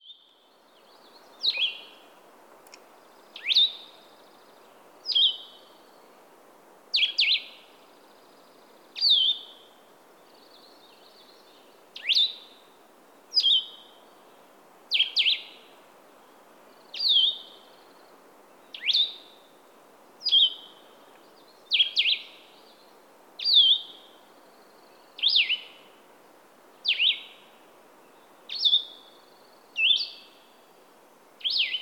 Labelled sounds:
Blue-headed Vireo (Vireo solitarius)
- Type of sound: song
- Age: adult
- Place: Kenomee Trail, Murphy Brook to Newton Lake, Canada
- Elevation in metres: 220
- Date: 2020-07-01 14:10